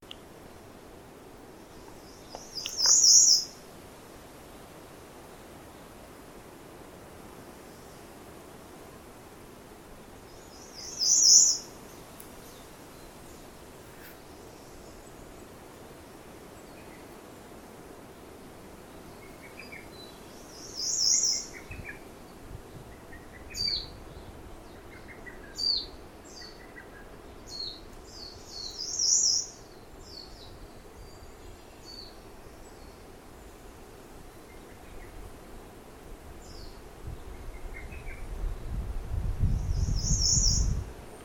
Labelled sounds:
Ijima's Leaf Warbler (Phylloscopus ijimae)
- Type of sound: song
- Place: Akokokko Forest Station, Myakejima, Izu Islands, Japan
- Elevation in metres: 20
- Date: 2013-05-31 08:30